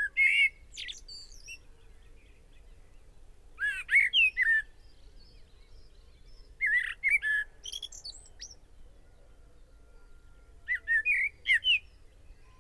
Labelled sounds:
Common Blackbird (Turdus merula)
- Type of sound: song